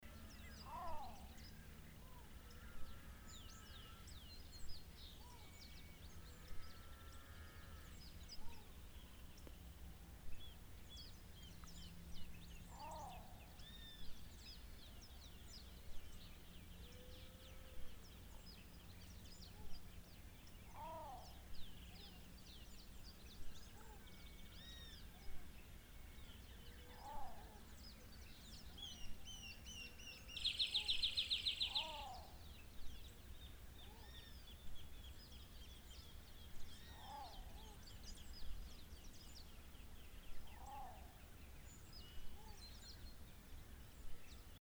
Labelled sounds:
Least Bittern (Ixobrychus exilis)
- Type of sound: song
- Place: Establecimiento Los Picazos, Tres Marias, Formosa, Argentina
- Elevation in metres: 60
- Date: 2011-08-07 07:00
- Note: Unir a la grabación anterior